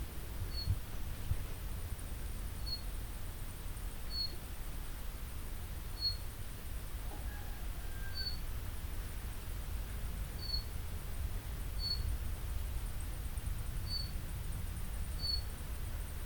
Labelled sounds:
Thrush Nightingale (Luscinia luscinia)
- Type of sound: call
- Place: Atessa, Provincia di Chieti, Abruzzo, Italy
- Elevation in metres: 240
- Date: 2023-08-10 13:40